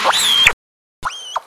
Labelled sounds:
Smooth-billed Ani (Crotophaga ani)
- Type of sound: call
- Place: Cabo Rojo, Llanos Costa, Cabo Rojo, Puerto Rico
- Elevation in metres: 10
- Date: 2012-10-01 11:00
- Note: Whistles are uncommon and have only been recorded at nests or in the nest tree, usually when chicks were present